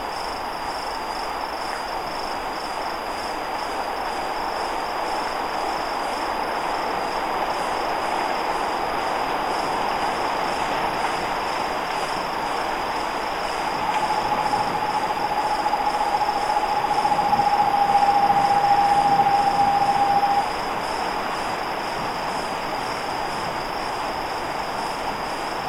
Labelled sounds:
Foothill Screech Owl (Megascops roraimae)
- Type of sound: song